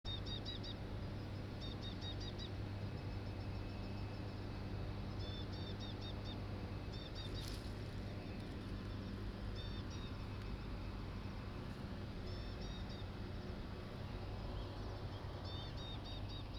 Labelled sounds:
Ashy Prinia (Prinia socialis)
- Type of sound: alarm call, call
- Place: Bhusawal, Jalgaon, Maharashtra, India
- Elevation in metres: 220
- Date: 2017-08-27